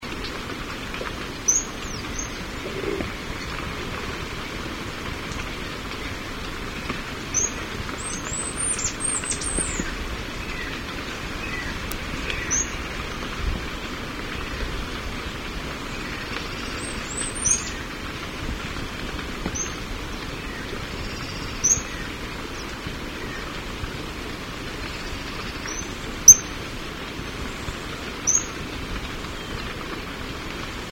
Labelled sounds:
Chestnut-capped Brushfinch (Arremon brunneinucha)
- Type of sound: call, song
- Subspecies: frontalis
- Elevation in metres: 2100
- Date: 1991-09-23 17:30